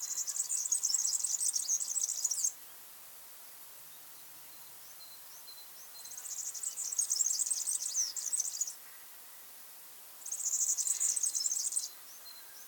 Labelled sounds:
European Serin (Serinus serinus)
- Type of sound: song